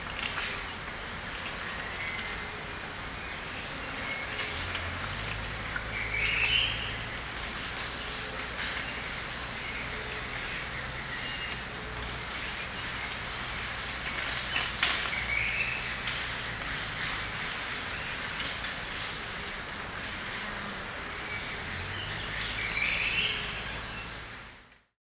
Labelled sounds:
Black-crested Bulbul (Rubigula flaviventris)
- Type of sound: song